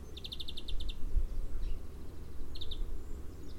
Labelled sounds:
European Greenfinch (Chloris chloris)
- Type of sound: call
- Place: Bangor, North Down, Northern Ireland, United Kingdom
- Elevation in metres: 30
- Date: 2014-05-05 08:30
- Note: Perched Greenfinch delivering trill that is used at rest and in flight (when the sound is a standard flight call). Between 3 and 10 identical notes are given in such quick succession that a trill results. The notes are fairly 'hard-edged' and seem hammered together. As with trying to memorize all bird sounds, it helps to paint a picture in your mind's eye. Because each note in the sequence is identical, one analogy that might suggest the sound is a line of flats: the buildings' tall, repeated pattern could be used as a template corresponding to the sonogram of Greenfinch's trill